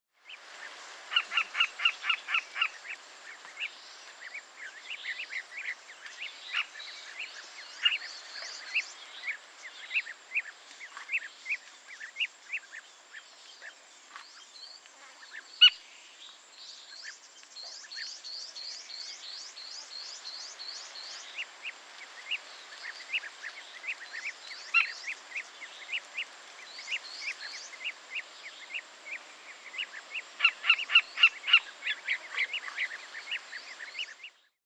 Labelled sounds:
Southern Carmine Bee-eater (Merops nubicoides)
- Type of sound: call
- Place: Mutulanganga area, Southern province, Zambia
- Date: 2017-12-05 15:30
- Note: Calls of adults and several begging young in a large tree